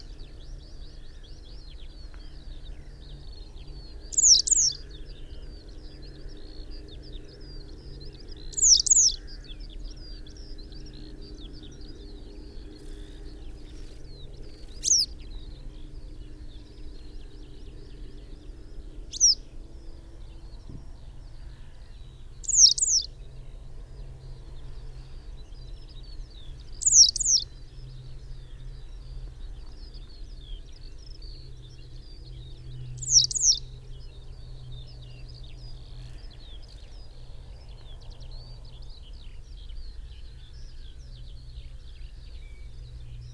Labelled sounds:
Western Yellow Wagtail (Motacilla flava)
- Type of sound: call, flight call
- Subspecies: flavissima
- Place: Ryedale District (near West Heslerton), North Yorkshire, England, United Kingdom
- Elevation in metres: 160
- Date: 2018-05-09 07:10